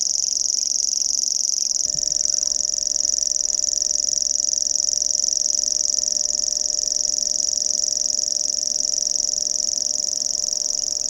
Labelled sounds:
Common Grasshopper Warbler (Locustella naevia)
- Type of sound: song